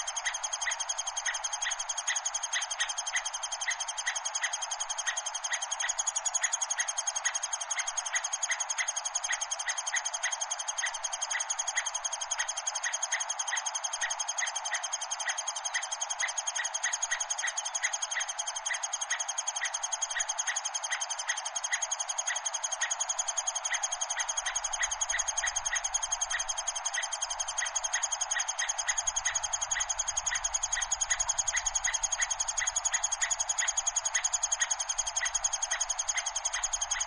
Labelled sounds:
Eurasian Three-toed Woodpecker (Picoides tridactylus)
- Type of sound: begging call